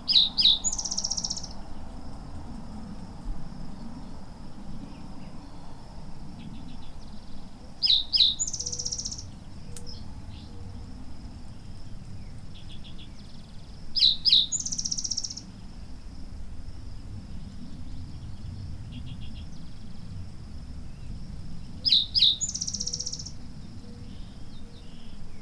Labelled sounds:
Spotted Towhee (Pipilo maculatus)
- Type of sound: song